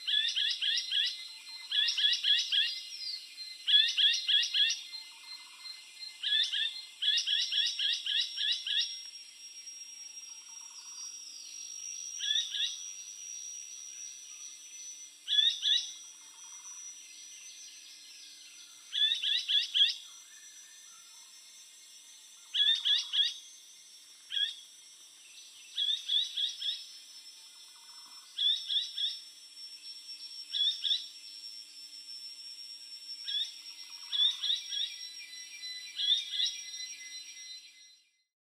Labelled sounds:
Buff-vented Bulbul (Iole crypta)
- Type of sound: call